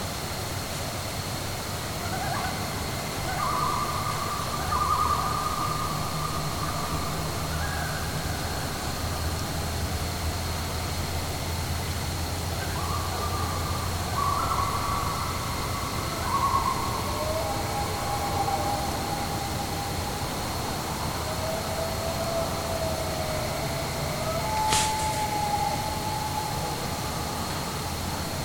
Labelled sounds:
Common Loon (Gavia immer)
- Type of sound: call
- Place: Echo Lake Road, Fayette, Kennebec County, Maine, United States
- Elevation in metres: 100
- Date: 2021-10-10 20:00
- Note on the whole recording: Common loon wails and tremolo vocalizations recorded with an automated recording unit attached to a tree about 5 meters from the shore of a lake. Edits: trimmed and normalized to -3 dB. Sounds of falling acorns are also audible. Equipment: Wildlife Acoustics Song Meter Mini